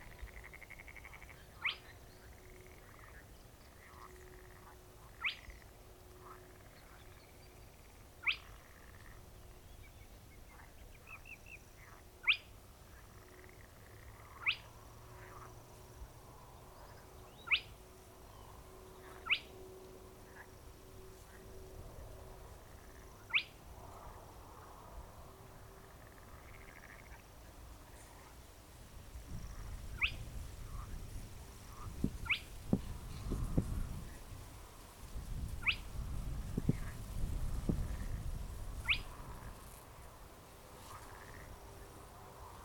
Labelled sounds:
Spotted Crake (Porzana porzana)
- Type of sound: song